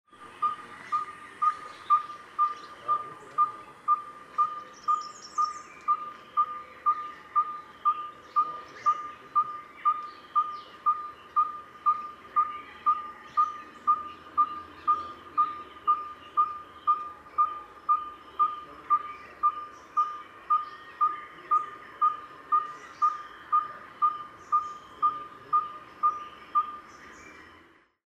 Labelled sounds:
Yellow-fronted Tinkerbird (Pogoniulus chrysoconus)
- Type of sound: song
- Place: Dlinza Forest Nature Reserve, Kwazulu-Natal, South Africa
- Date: 2014-11-01 10:00